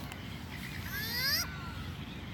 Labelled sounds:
Maned Duck (Chenonetta jubata)
- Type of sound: call
- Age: adult
- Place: Royal Botanic Garden Sydney (near Sydney), Council of the City of Sydney, New South Wales, Australia
- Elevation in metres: 10
- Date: 2022-03-27 08:06
- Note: single call from immature